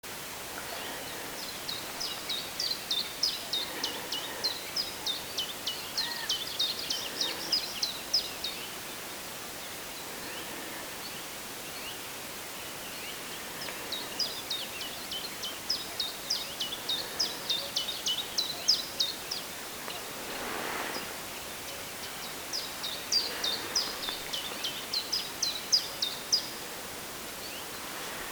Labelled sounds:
Common Chiffchaff (Phylloscopus collybita)
- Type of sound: song
- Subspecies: abietinus
- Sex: male
- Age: adult, juvenile
- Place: Malyi Ermuchash, Kilemarskiy Rayon, Mari El Republic, Russian Federation
- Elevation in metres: 90
- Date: 2023-06-26 05:00